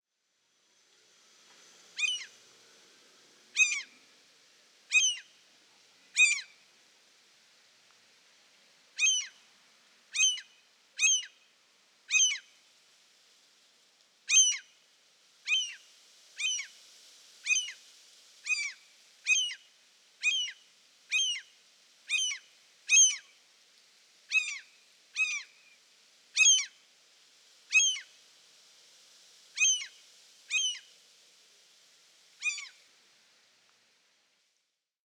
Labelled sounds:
Common Gull (Larus canus)
- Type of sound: call
- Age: adult
- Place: Ödeshög Municipality, Östergötlands län, Sweden
- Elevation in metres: 90
- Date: 2023-08-05 17:23